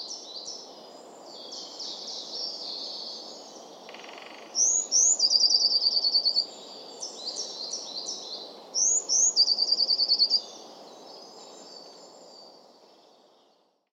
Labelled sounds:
Eurasian Blue Tit (Cyanistes caeruleus)
- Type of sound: song